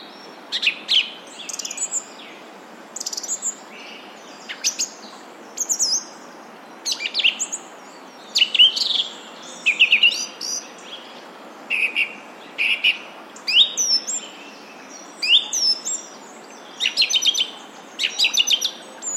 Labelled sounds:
Song Thrush (Turdus philomelos)
- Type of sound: song